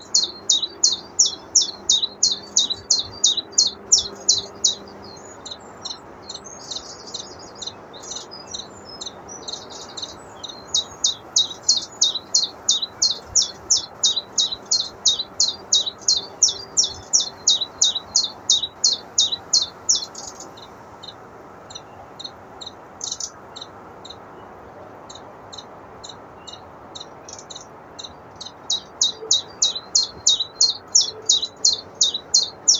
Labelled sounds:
Common Chiffchaff (Phylloscopus collybita)
- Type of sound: song